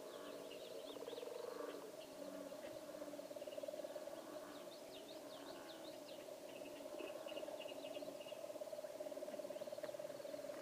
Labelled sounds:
Lesser Nighthawk (Chordeiles acutipennis)
- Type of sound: song